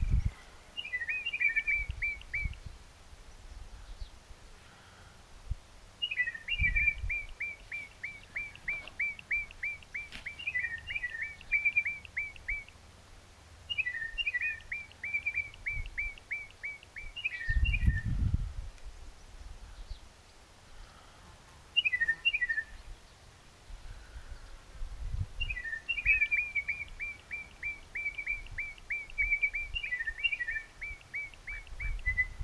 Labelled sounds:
Bokmakierie (Telophorus zeylonus)
- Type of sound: call